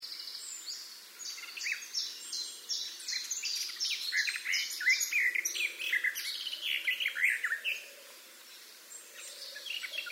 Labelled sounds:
Garden Warbler (Sylvia borin)
- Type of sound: song
- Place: Quinçay, Vienne, Poitou-Charentes, France
- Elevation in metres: 140
- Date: 2015-06-27 08:30
- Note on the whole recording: Edge of hardwood plot in a mixed forest